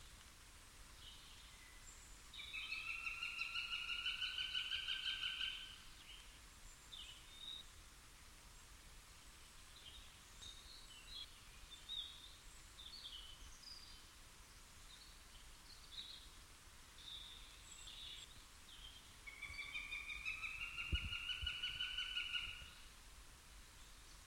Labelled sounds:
Northern Goshawk (Accipiter gentilis)
- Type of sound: call